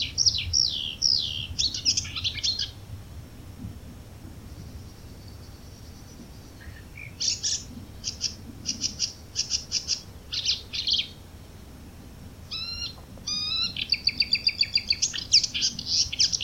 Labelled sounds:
Marsh Warbler (Acrocephalus palustris)
- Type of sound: song